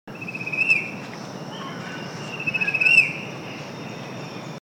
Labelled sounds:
Spot-winged Antshrike (Pygiptila stellaris)
- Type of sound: song
- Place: tambopata jungle lodge, Peru
- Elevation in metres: 200